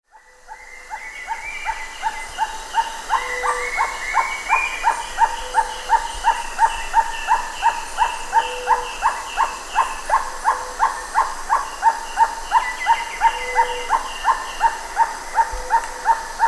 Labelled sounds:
Black-throated Toucanet (Aulacorhynchus atrogularis)
- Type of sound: canto
- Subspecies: dimidiatus
- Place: Ramal do Noca, Brazil
- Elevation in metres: 200
- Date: 2018-07-23 10:30